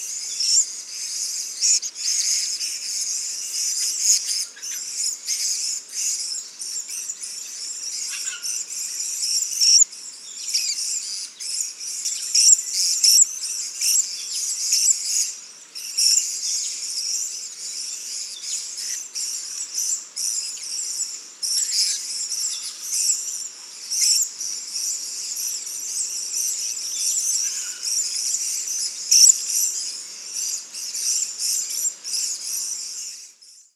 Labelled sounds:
Purple-crowned Lorikeet (Parvipsitta porphyrocephala)
- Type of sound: call